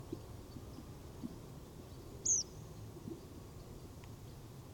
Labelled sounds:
Tree Pipit (Anthus trivialis)
- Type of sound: flight call
- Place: Arrondissement de Mont-de-Marsan (near Arx), Landes, Nouvelle-Aquitaine, France
- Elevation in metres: 140
- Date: 2022-08-25 10:00